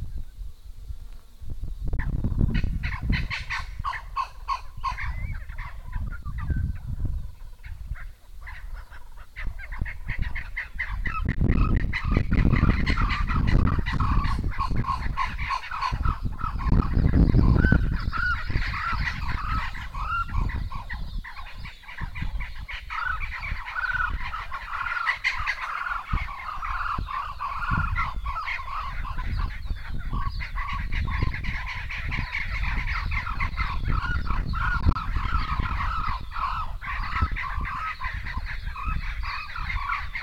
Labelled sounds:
Blue-winged Kookaburra (Dacelo leachii)